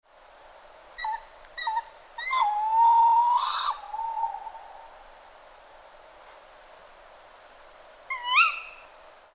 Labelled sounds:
Tawny Owl (Strix aluco)
- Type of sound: alarm call, call
- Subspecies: aluco
- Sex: female, male
- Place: Gmina Bircza (near Bircza), przemyski, Województwo podkarpackie, Poland
- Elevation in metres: 280
- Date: 2017-03-11 19:10